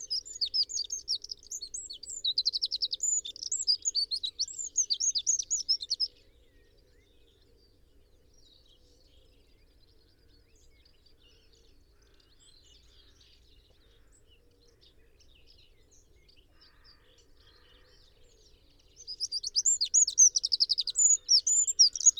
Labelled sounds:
Eurasian Wren (Troglodytes troglodytes)
- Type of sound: song